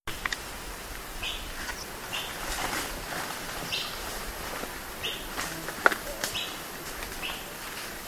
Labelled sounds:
Great Curassow (Crax rubra)
- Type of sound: alarm call
- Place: Chile, South of SiksaTingni, Honduras
- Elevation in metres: 150
- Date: 2017-05-12 13:00
- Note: Alarm Call. Almost a chipping sound. Bird seen